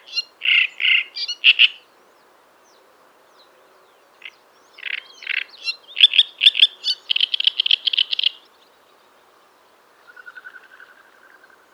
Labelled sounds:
Great Reed Warbler (Acrocephalus arundinaceus)
- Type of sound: song